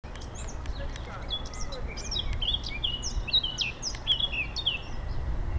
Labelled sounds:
Eurasian Blackcap (Sylvia atricapilla)
- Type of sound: song
- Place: Simferopol, Ukraine
- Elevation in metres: 260
- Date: 2018-04-17 15:30